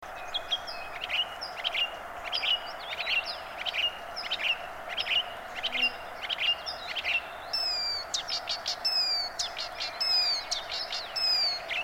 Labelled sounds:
Blyth's Reed Warbler (Acrocephalus dumetorum)
- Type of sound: song
- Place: Espoo, Helsinki, Uusimaa, Finland
- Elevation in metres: 10
- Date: 2003-06-19 06:00
- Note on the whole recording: This is the hybrid dumetorum X palustris which is discussed in: Lindholm A, Bensch S, Dowsett-Lemaire F, Forsten A & Kärkkäinen H 2007. Hybrid Marsh x Blyth’s Reed Warbler with mixed song in Finland in June 2003. Dutch Birding 29:223-231. (part of the full recording only)